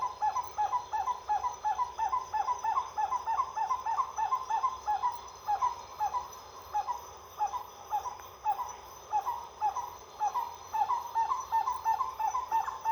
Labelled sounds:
Spot-winged Wood Quail (Odontophorus capueira)